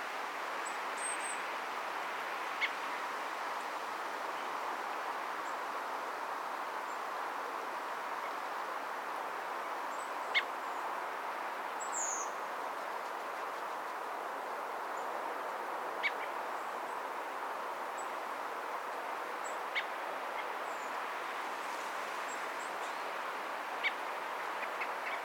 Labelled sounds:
Redwing (Turdus iliacus)
- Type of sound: call